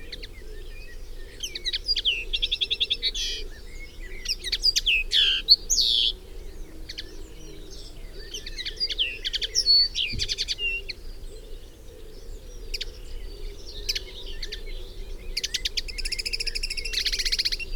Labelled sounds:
Common Linnet (Linaria cannabina)